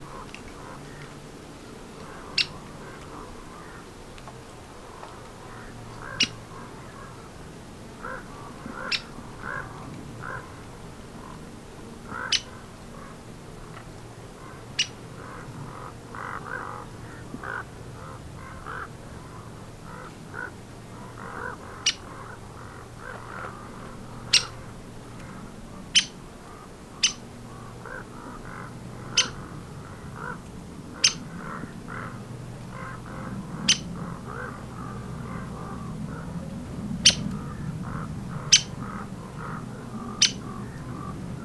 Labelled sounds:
Ladder-backed Woodpecker (Dryobates scalaris)
- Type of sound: call, drumming
- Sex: female
- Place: 117th East, Ave. I, Lancaster, Los Angeles County, California, United States
- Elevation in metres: 750
- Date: 2018-10-28 13:54
- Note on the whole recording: Calls and tapping by an adult female in a line of cottonwood trees. Equipment: Sony PCM-M10 recorder and a Sennheiser ME67 microphone